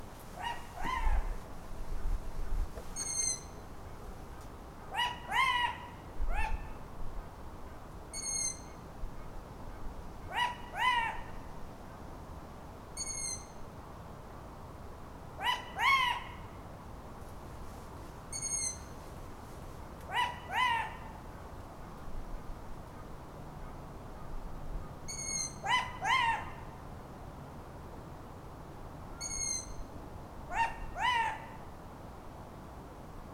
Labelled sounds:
Long-eared Owl (Asio otus)
- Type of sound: begging call, call
- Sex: female, male
- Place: tuin Guus, Laplacestraat Amsterdam, Netherlands
- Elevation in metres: 0
- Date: 2019-05-11 21:00